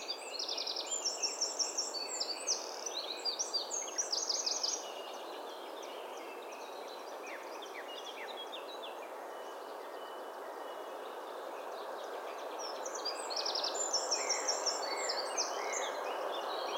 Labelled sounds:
Eurasian Wren (Troglodytes troglodytes)
- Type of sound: song